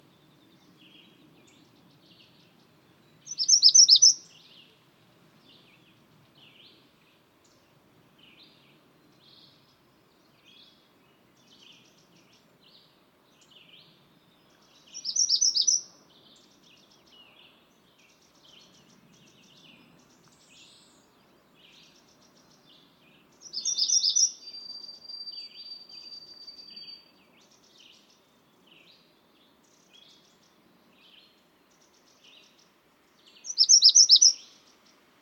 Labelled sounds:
Magnolia Warbler (Setophaga magnolia)
- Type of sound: song
- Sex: male
- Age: adult
- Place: along Turbine Access Road, Dixville, Coos County, New Hampshire, United States
- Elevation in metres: 440
- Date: 2021-06-17 05:00